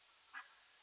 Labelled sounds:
Barnacle Goose (Branta leucopsis)
- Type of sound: flight call, nocturnal flight call
- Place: Nyköping Municipality, Södermanlands län, Sweden
- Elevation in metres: 30
- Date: 2023-04-06 20:20